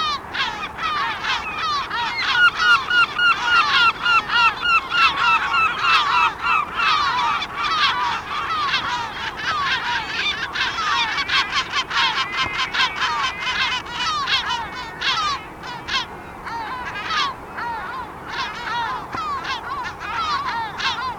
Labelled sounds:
Lesser Black-backed Gull (Larus fuscus)